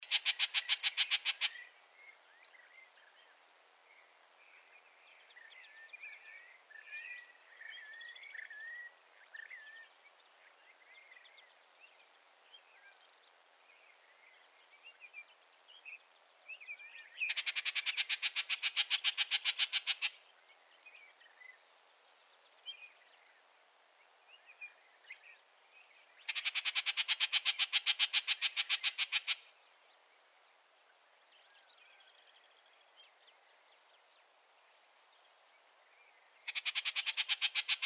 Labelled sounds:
Bullock's Oriole (Icterus bullockii)
- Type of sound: call, dawn song
- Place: Portal, Arizona, United States
- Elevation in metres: 1400
- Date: 2013-06-03 04:35
- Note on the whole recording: song by adult male from mesquites below the top, but with a view out (not buried); mostly rattles, especially early, more complex song phrases only from 5:00 to 6:40 when it flew back to the sycamores; this is about 45 minutes before sunrise, an hour before the sun reaches this spot; longest complex song after 5:33